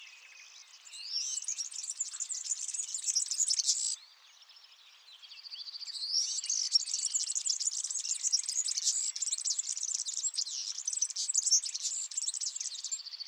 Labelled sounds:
European Serin (Serinus serinus)
- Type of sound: song
- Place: Arrondissement de Prades (near Arboussols), Pyrénées-Orientales, Occitanie, prieuré de Marcevol, France
- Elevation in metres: 550
- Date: 2021-06-10 07:43